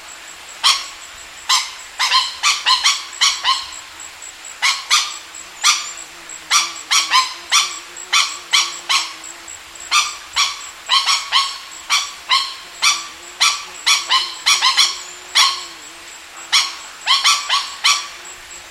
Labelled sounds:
Halmahera Paradise-crow (Lycocorax pyrrhopterus)
- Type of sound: call